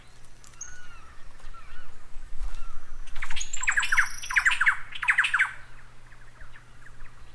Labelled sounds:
Thrush-like Wren (Campylorhynchus turdinus)
- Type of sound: song
- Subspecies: unicolor
- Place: Pouso Alegre, Mato Grosso, Brazil
- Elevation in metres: 120
- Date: 2017-07-20 06:15